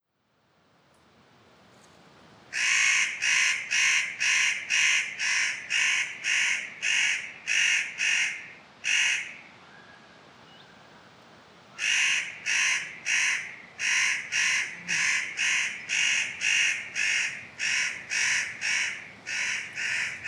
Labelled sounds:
Spotted Nutcracker (Nucifraga caryocatactes)
- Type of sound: call
- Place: Hössjö, Umeå, Västerbottens län, Sweden
- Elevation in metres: 80
- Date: 2022-07-04 10:00